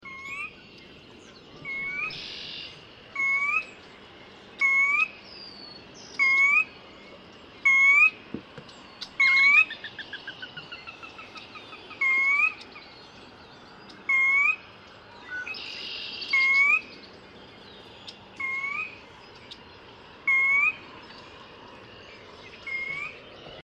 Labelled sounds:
Sora (Porzana carolina)
- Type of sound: song
- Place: Hillman Marsh Conservation Area (near Leamington), Essex County, Ontario, Canada
- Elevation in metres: 180
- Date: 2019-05-14 21:30